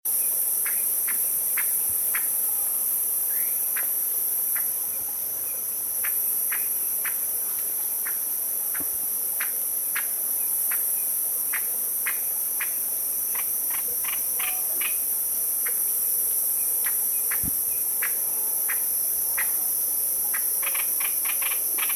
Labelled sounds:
Cabanis's Greenbul (Phyllastrephus cabanisi)
- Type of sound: call
- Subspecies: sucosus
- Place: 20km northeast of Lolgorien, Kenya
- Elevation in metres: 1900
- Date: 2017-12-01 09:30